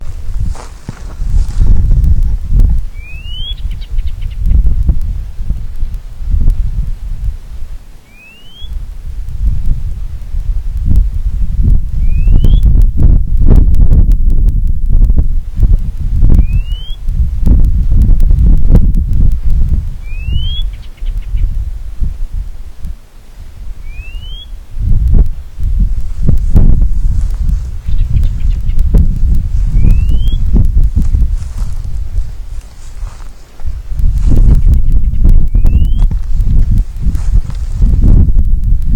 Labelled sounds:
Short-clawed Lark (Certhilauda chuana)
- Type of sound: call
- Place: Delareyville, Ngaka Modiri Molema, North West, South Africa
- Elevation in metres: 1400
- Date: 2010-06-06 08:55